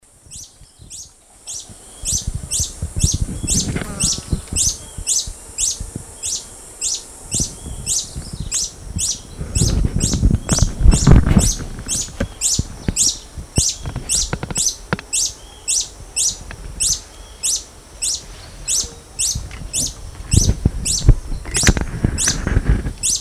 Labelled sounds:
Long-billed Hermit (Phaethornis longirostris)
- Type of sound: song
- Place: La Selva Biological Station, Sarapiqui, Heredia, Costa Rica
- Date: 2010-05-28